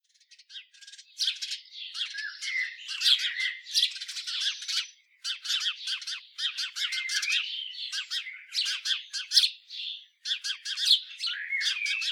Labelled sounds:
House Sparrow (Passer domesticus)
- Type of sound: song
- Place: Neuve-Église, Bas-Rhin, Alsace, France
- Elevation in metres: 320
- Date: 2016-05-05 05:34